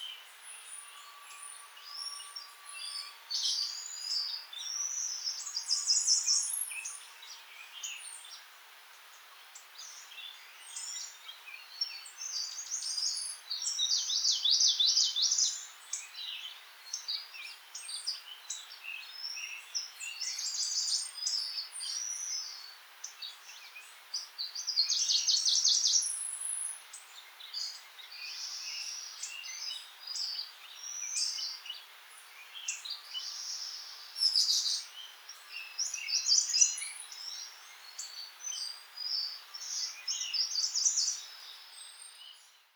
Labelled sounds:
Blyth's Leaf Warbler (Phylloscopus reguloides)